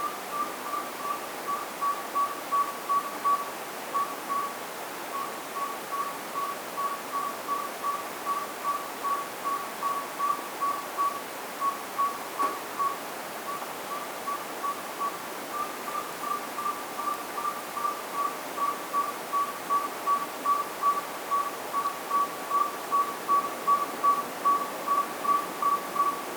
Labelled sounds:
Northern Saw-whet Owl (Aegolius acadicus)
- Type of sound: song